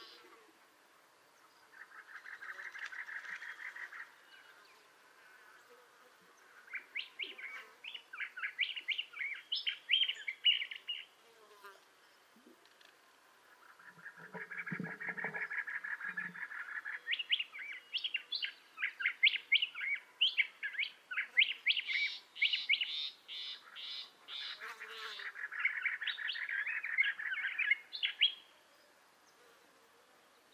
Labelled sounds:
Curve-billed Thrasher (Toxostoma curvirostre)
- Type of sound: song